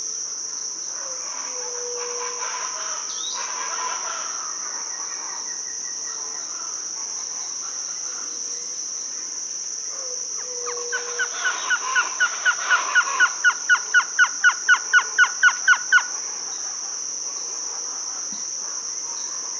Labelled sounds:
Blue-crowned Trogon (Trogon curucui)
- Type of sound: song